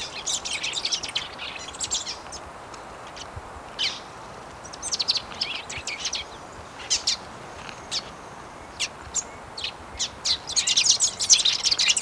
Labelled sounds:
Black-and-white Seedeater (Sporophila luctuosa)
- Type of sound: song